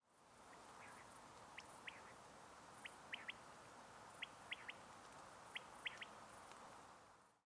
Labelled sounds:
Common Quail (Coturnix coturnix)
- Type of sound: nocturnal flight call
- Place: Saint-Pavace, Sarthe, Pays de la Loire, France
- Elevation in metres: 50
- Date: 2021-07-28 01:00